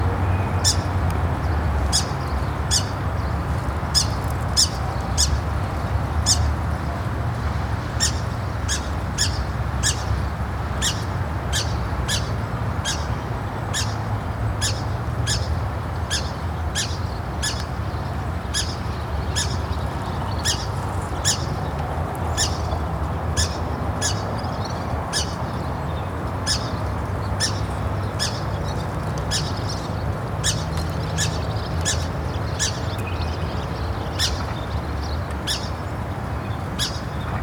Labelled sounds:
Canyon Towhee (Melozone fusca)
- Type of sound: alarm call
- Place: Universidad Michoacana university campus, Morelia, Mexico
- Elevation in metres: 1900
- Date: 2012-04-28 12:30